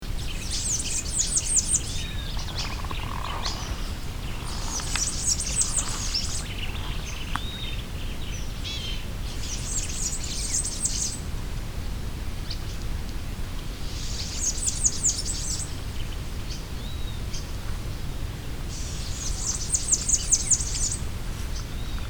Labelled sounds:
Bananaquit (Coereba flaveola)
- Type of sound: song
- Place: Bosque de Pómac, north of Chiclayo, Lambayeque, Peru
- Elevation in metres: 200
- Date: 2008-08-01 7:00